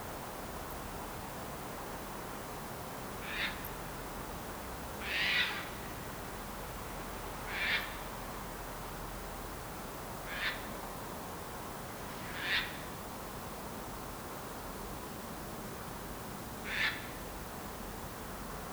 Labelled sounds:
Purple Heron (Ardea purpurea)
- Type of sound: nocturnal flight call